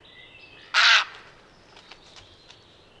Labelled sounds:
Grey Heron (Ardea cinerea)
- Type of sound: call
- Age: adult
- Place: Hallington Reservoir, Northumberland, England, United Kingdom
- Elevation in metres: 160
- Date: 1998-05-21 17:00
- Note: antagonism call between 2 birds